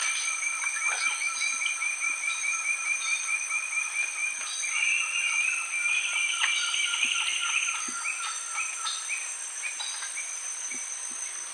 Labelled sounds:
Guianan Puffbird (Notharchus macrorhynchos)
- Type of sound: song
- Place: Montsinéry-Tonnegrande, Rivière des Cascades, French Guiana
- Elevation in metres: 10
- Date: 2018-12-16 09:00